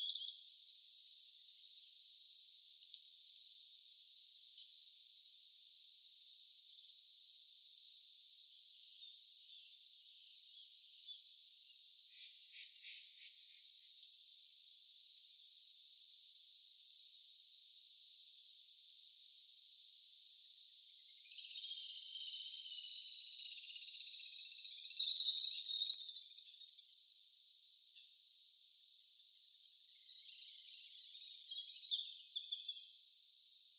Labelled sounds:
Common Kingfisher (Alcedo atthis)
- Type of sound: call, flight call
- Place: Labenne, Landes forest, Aquitaine, France
- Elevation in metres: 0
- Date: 2013-07-09 11:00